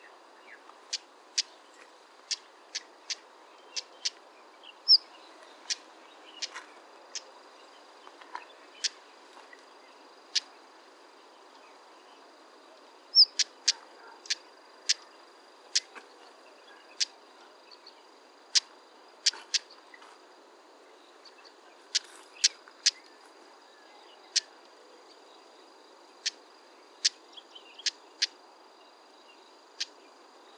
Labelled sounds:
Stejneger's Stonechat (Saxicola stejnegeri)
- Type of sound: call
- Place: Shek Wu Wai, New Territories, Hong Kong, China
- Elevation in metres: 10
- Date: 2020-11-13 08:00
- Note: Grass-shrub mix. NR, 12dB HP 800Hz